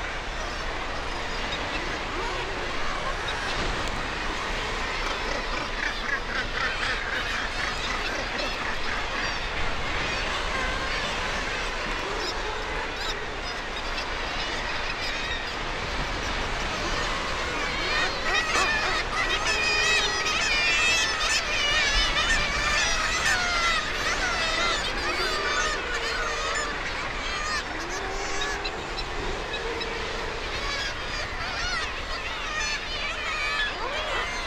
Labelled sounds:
Black-legged Kittiwake (Rissa tridactyla)